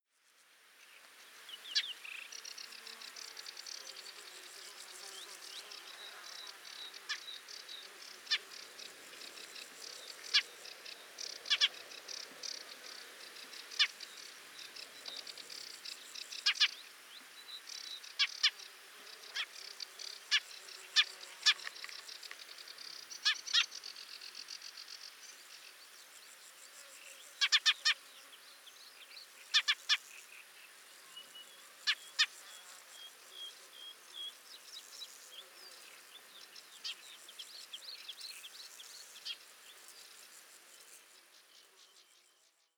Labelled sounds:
Eurasian Tree Sparrow (Passer montanus)
- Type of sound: call
- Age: adult
- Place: Karcag, Karcag District, Jász-Nagykun-Szolnok, Hungary
- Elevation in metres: 80
- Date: 2021-07-03 12:44